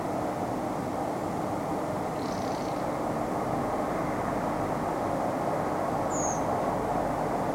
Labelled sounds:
Mistle Thrush (Turdus viscivorus)
- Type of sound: flight call, nocturnal flight call
- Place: Villeneuve-d'Ascq, Nord, Hauts-de-France, France
- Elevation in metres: 40
- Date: 2018-10-08 04:41